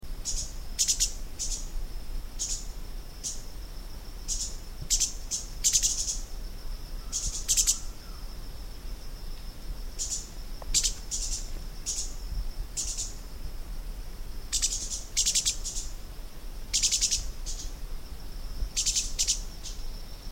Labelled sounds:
Star-throated Antwren (Rhopias gularis)
- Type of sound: call
- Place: Agrião, Parque Nacional da Serra do Itajaí, Presidente Nereu, Santa Catarina, Brazil
- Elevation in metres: 440
- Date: 2009-04-09